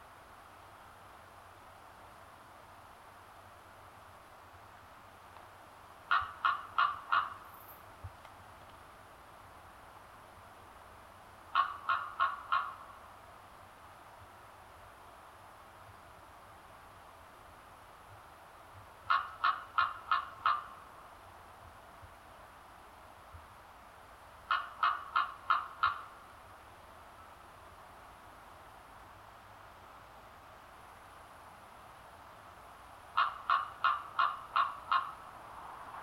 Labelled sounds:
Northern Raven (Corvus corax)
- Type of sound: call